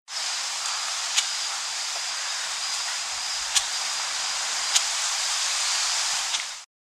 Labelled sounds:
Handsome Fruiteater (Pipreola formosa)
- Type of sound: soft calls
- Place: Paria peninsula hills, Sucre, Venezuela
- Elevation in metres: 600
- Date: 1994-04-01
- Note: ID certainty 100%. (Archiv. tape 9 side A track 16 seq. A)